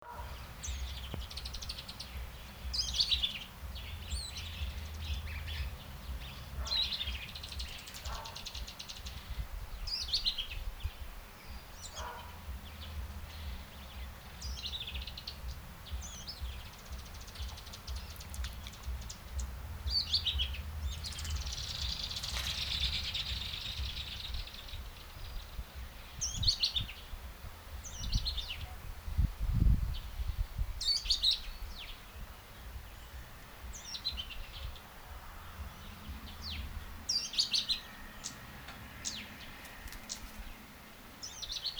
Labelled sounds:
White-backed Mousebird (Colius colius)
- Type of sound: call
- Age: adult
- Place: Fleurdal, Bloemfontein, Free State, South Africa
- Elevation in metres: 1400
- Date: 2020-04-01 14:00